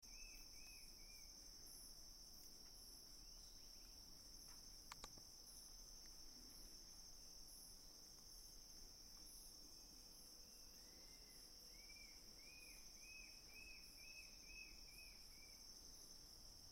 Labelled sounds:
Tufted Antshrike (Mackenziaena severa)
- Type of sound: song
- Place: São Sebastião da Grama, São Paulo, Brazil
- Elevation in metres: 1200
- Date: 2014-02-18 07:30